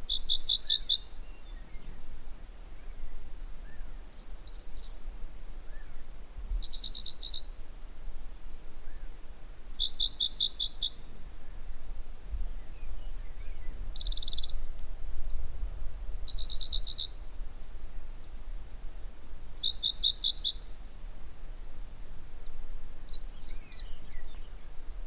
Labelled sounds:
Rock Wren (Salpinctes obsoletus)
- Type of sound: song